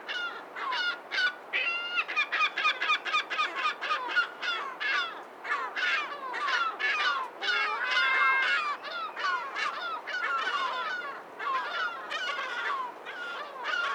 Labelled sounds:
Kelp Gull (Larus dominicanus)
- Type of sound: call